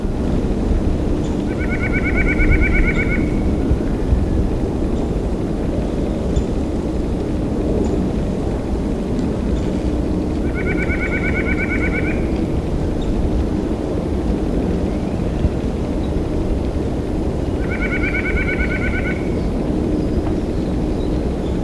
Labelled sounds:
White-breasted Nuthatch (Sitta carolinensis)
- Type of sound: Song
- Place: Michigan, Belle Isle, United States
- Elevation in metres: 175
- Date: 2007-02-07